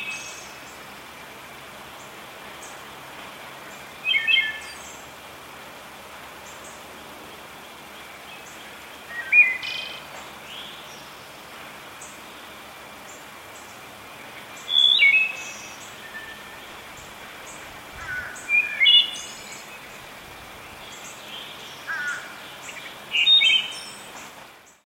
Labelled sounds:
Wood Thrush (Hylocichla mustelina)
- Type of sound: song